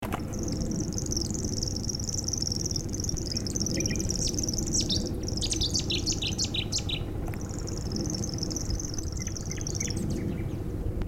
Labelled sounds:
Common Grasshopper Warbler (Locustella naevia)
- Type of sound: Call
- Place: Aiguamolls de l'Empordà, Catalonia, Spain
- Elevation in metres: 3
- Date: 2012-04-24